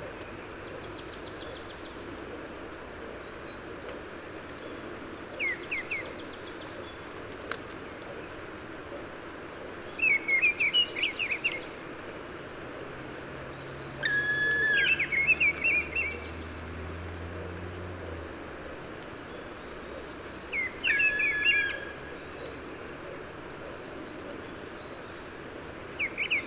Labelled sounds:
Mistle Thrush (Turdus viscivorus)
- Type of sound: song